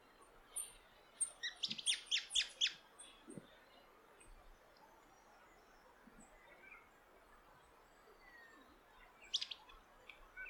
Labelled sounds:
White-throated Tyrannulet (Mecocerculus leucophrys)
- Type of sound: call, dawn song
- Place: Siberia, Santa Cruz, Bolivia
- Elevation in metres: 2500
- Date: 2021-03-15 06:35